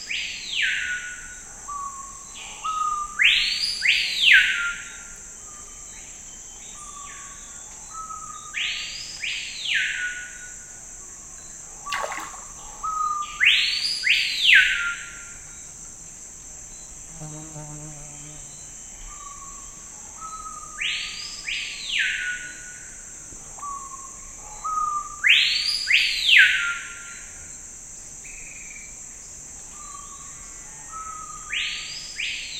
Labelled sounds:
Screaming Piha (Lipaugus vociferans)
- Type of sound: song